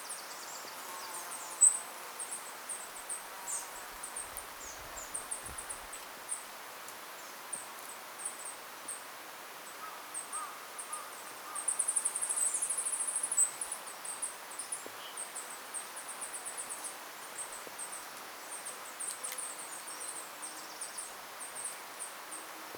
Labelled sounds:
Flamecrest (Regulus goodfellowi)
- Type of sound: song